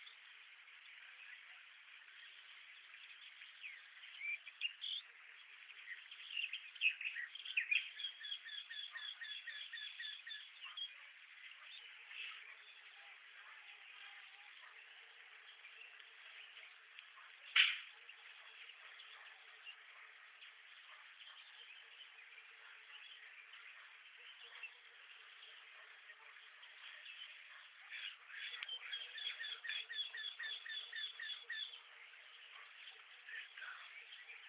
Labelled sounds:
Eurasian Wryneck (Jynx torquilla)
- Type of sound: alarm call